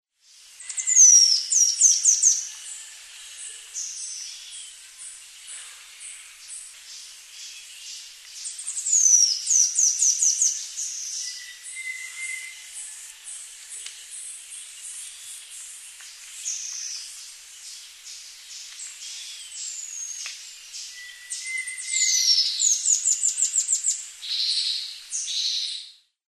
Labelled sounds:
Montane Woodcreeper (Lepidocolaptes lacrymiger)
- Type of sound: song
- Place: San Isidro lodge, Napo, Ecuador
- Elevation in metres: 2200
- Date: 2006-02-22